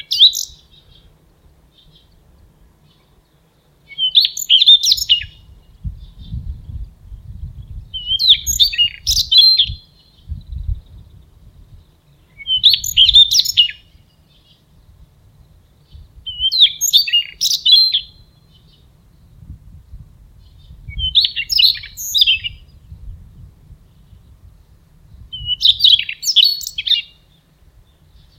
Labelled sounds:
Siberian Rubythroat (Calliope calliope)
- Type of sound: song